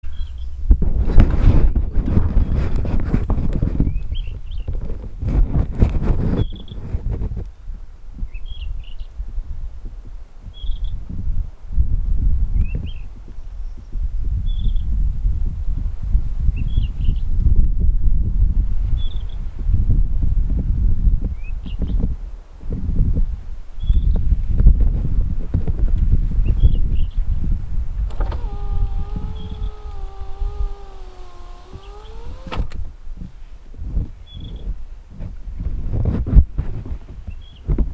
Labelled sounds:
Rufous-tailed Scrub Robin (Cercotrichas galactotes)
- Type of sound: song
- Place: bollullos par del condado, huelva, andalucía, Spain
- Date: 2014-05-24